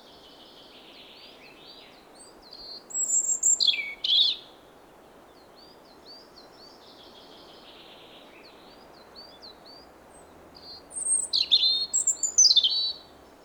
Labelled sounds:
European Robin (Erithacus rubecula)
- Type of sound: song